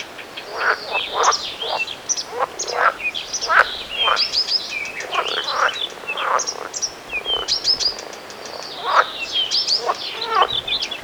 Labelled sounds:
Blyth's Reed Warbler (Acrocephalus dumetorum)
- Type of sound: song